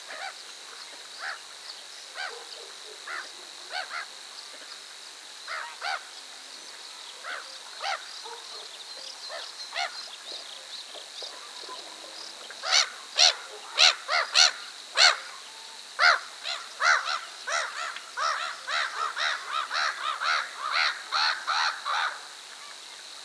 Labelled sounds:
Black-headed Gull (Chroicocephalus ridibundus)
- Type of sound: flight call, nocturnal flight call
- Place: Saint-Joachim, Loire-Atlantique, Pays de la Loire, France
- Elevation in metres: 0
- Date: 2019-06-09 00:30